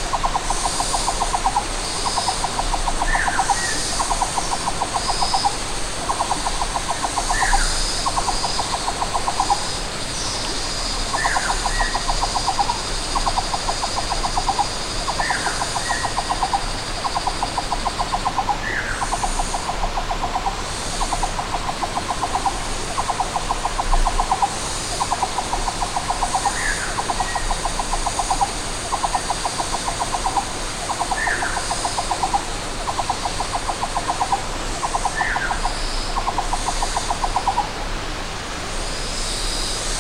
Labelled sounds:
Chinese Barbet (Psilopogon faber)
- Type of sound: song